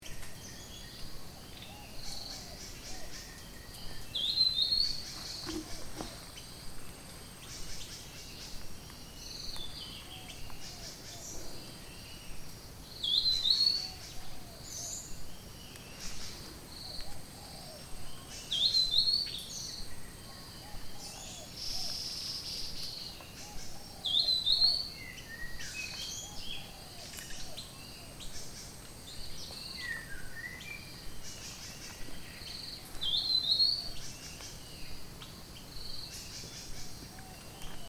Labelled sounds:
Grey-headed Canary-flycatcher (Culicicapa ceylonensis)
- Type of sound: song
- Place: Protection forest, forest interior, 6 point count, Laos university demostration forest, Vientiane Prefecture, Laos
- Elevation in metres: 240
- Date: 2018-11-09 07:00
- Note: One male seen at understory on a forest gap in bamboo forest, day was sunny. Recording distance was 10 meters